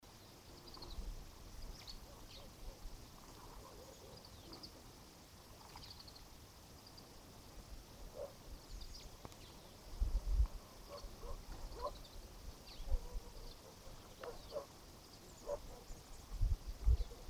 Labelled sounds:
Yellow-breasted Greenfinch (Chloris spinoides)
- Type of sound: call
- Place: Sigri, India
- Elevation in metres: 1800
- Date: 2016-12-06 08:06
- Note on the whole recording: The recording was made from Sigri, 29.4533, 79.4152